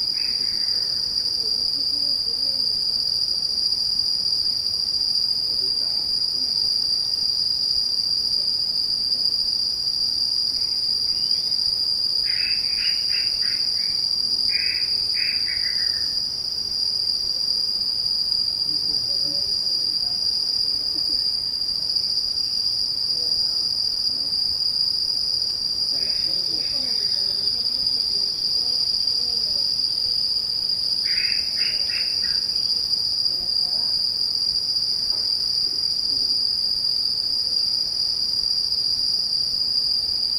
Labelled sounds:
Tataupa Tinamou (Crypturellus tataupa)